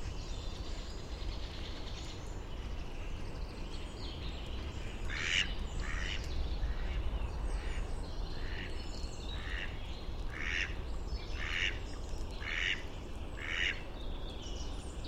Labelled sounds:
Mallard (Anas platyrhynchos)
- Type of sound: call